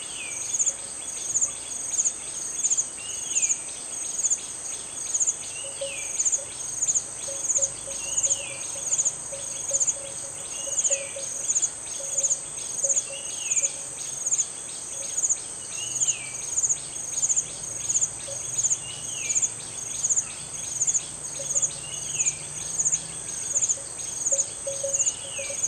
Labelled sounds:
Puff-throated Babbler (Pellorneum ruficeps)
- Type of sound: call